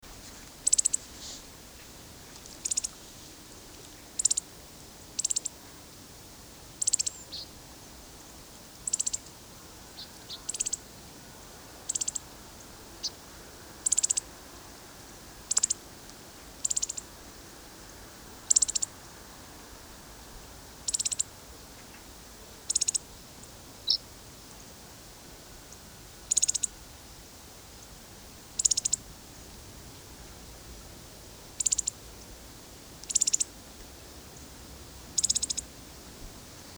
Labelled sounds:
Meadow Bunting (Emberiza cioides)
- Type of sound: call
- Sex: male
- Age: adult
- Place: Taishitun, Beijing, Beijing Shi, China
- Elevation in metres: 180
- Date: 2022-10-05 11:00